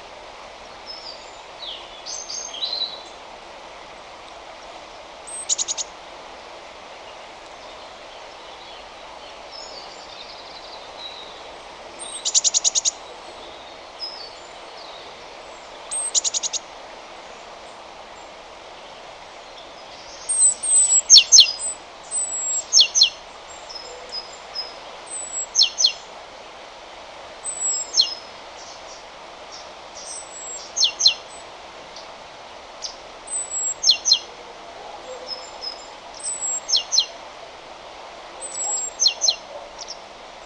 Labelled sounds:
Great Tit (Parus major)